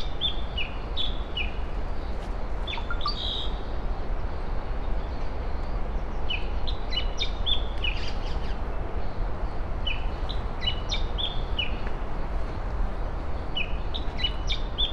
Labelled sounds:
Black Bulbul (Hypsipetes leucocephalus)
- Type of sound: song